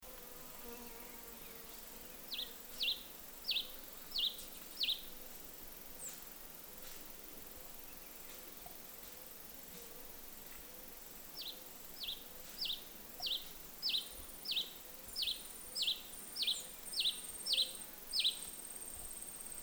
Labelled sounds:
White-lined Tanager (Tachyphonus rufus)
- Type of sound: song
- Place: Água Clara, Mato Grosso do Sul, Brazil
- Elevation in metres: 320
- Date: 2013-02-03 07:00
- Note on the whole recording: FNJV 30070 - Casa da Floresta